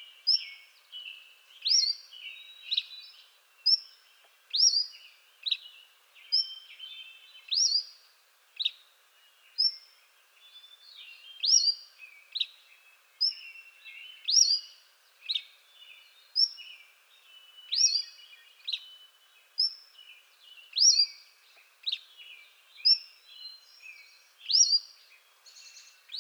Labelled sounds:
Cordilleran Flycatcher (Empidonax occidentalis)
- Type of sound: dawn song